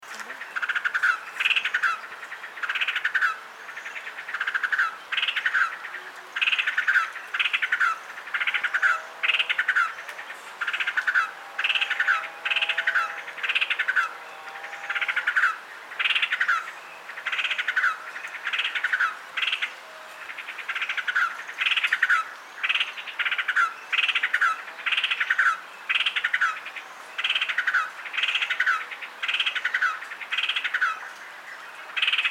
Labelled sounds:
Little Greenbul (Eurillas virens)
- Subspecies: zombensis